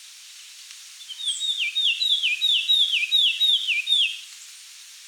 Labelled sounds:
Jamaican Oriole (Icterus leucopteryx)
- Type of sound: song
- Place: Ecclesdown Road, Portland Parish, Jamaica
- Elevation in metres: 140
- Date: 2018-07-13 08:15